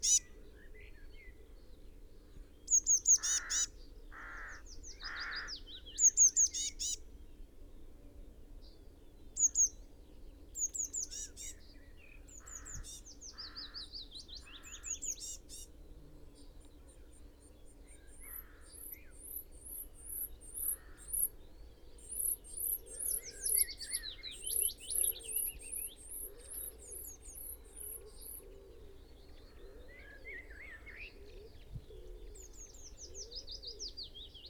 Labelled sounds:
Eurasian Blue Tit (Cyanistes caeruleus)
- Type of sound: call
- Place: Ryedale District (near West Lutton), North Yorkshire, England, United Kingdom
- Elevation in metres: 100
- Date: 2016-05-08 06:32